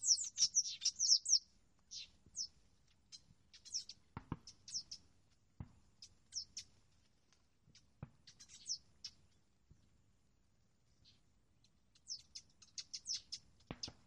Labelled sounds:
Black-headed Weaver (Ploceus melanocephalus)